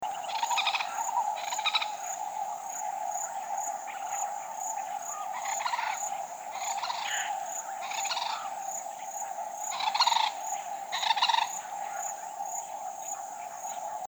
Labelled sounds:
Vinaceous Dove (Streptopelia vinacea)
- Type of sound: call
- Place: Foret de Tambacounda Nord, Senegal
- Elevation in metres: 30
- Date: 2017-11-09 05:00